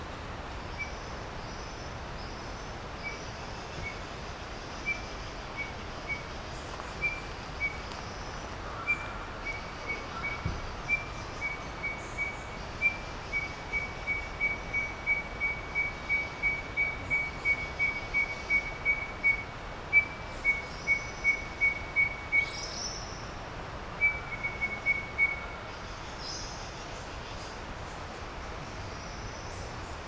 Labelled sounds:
Grey-headed Robin (Heteromyias cinereifrons)
- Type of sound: song
- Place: Upper Barron, Tablelands Regional, Queensland, Australia
- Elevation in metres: 950
- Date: 2017-07-30 07:15
- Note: Used high pass filter. Tips on calls in the background are welcome